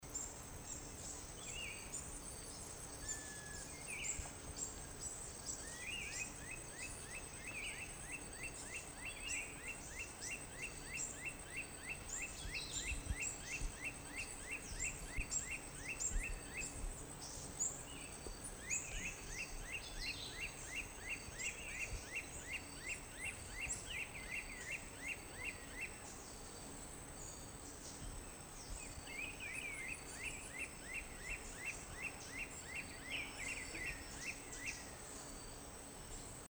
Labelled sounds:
Black-breasted Puffbird (Notharchus pectoralis)
- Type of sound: call, song
- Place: 30km SE San Lorenzo, Esmeraldas, Ecuador
- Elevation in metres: 120
- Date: 1997-07-24 08:20
- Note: Natural song of bird sitting 25-35m up in taller tree by road in disturbed tropical forest. Barely opens bill when singing